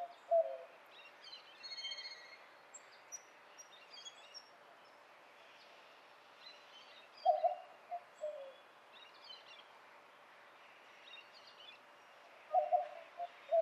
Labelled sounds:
White-winged Dove (Zenaida asiatica)
- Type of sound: song